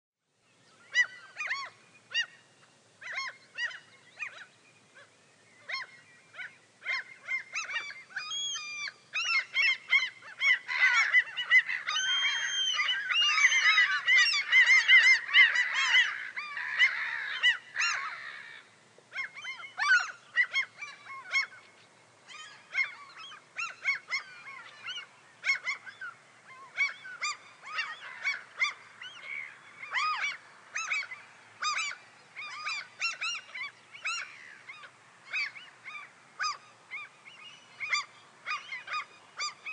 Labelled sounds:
Common Gull (Larus canus)
- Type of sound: call
- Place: Hållen, Hållnäs, Uppland, Sweden
- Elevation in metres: 10
- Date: 2013-05-10 07:45
- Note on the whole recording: A group sitting on the roof of a barn